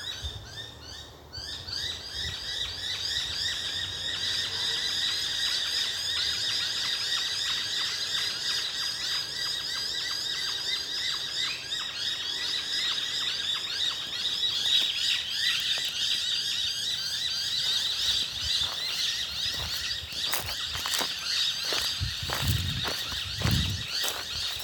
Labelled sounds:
Noisy Miner (Manorina melanocephala)
- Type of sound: call